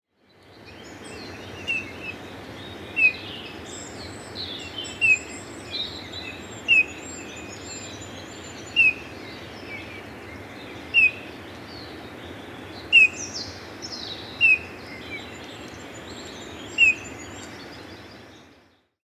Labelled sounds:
Eurasian Bullfinch (Pyrrhula pyrrhula)
- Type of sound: call
- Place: Berg Municipality, Jamtland County, Sweden
- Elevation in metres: 750
- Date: 2022-06-01 04:30